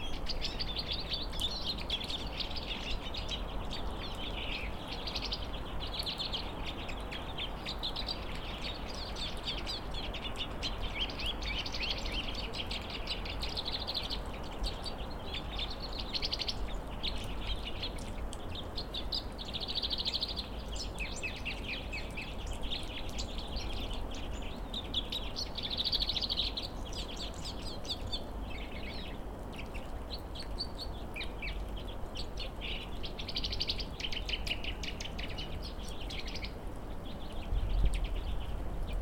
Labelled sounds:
Two-barred Crossbill (Loxia leucoptera)
- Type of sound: song